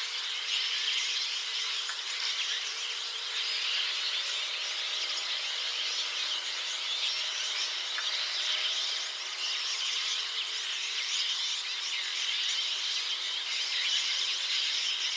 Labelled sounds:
Twite (Linaria flavirostris)